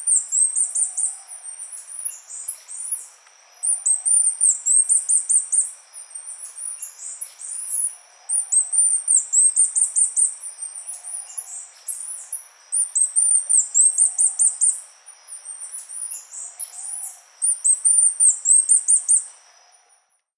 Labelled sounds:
Chestnut-capped Brushfinch (Arremon brunneinucha)
- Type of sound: song